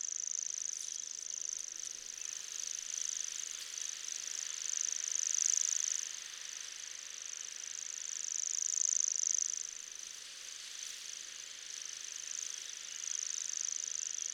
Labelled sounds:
Common Grasshopper Warbler (Locustella naevia)
- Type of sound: song